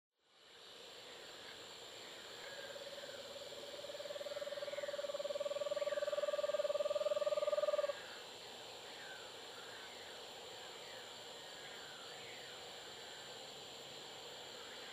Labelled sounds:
Eastern Screech Owl (Megascops asio)
- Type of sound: song
- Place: Bentsen-Rio Grande SP, Texas, United States
- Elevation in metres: 40
- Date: 2015-05-12 20:59